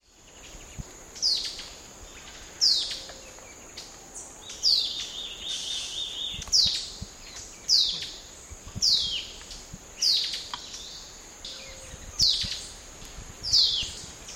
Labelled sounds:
Fulvous Shrike-Tanager (Lanio fulvus)
- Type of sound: song
- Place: Rio Grande forest reserve, Bolívar, Venezuela
- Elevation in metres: 160
- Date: 2015-02-10 00:00